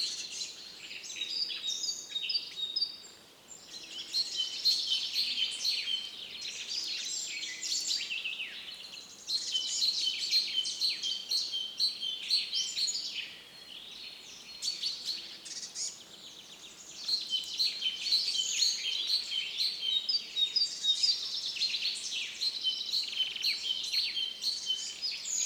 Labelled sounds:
Great Tit (Parus major)
- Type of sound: song